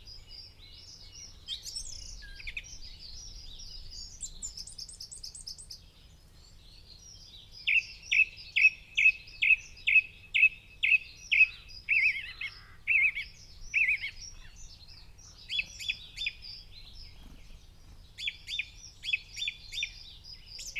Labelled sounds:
Song Thrush (Turdus philomelos)
- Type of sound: song